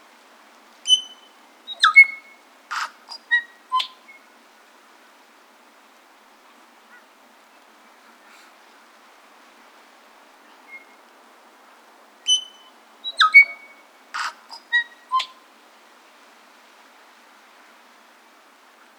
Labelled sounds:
Tui (Prosthemadera novaeseelandiae)
- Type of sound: song